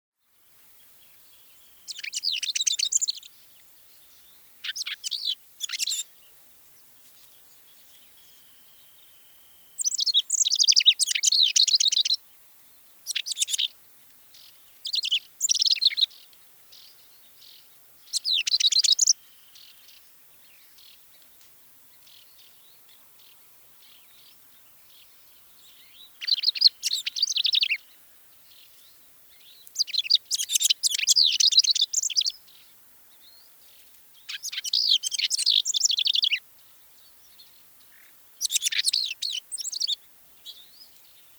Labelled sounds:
House Wren (Troglodytes aedon)
- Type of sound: song
- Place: Bird and Butterfly Garden, Tijuana River Valley Regional Park, San Diego Co, California, United States
- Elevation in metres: 10
- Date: 2021-09-05 08:18
- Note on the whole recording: perhaps plastic song